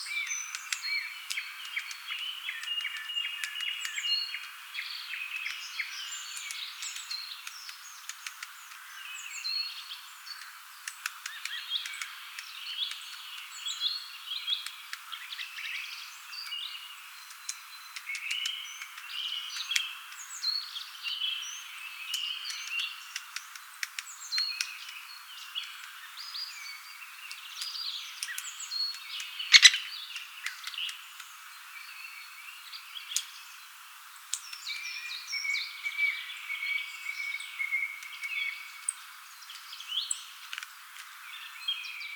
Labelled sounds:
Great Spotted Woodpecker (Dendrocopos major)